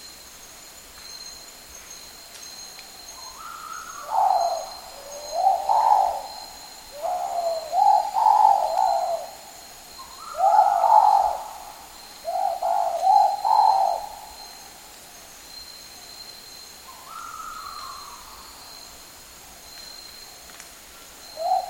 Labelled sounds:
Ochre-bellied Boobook (Ninox ochracea)
- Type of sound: song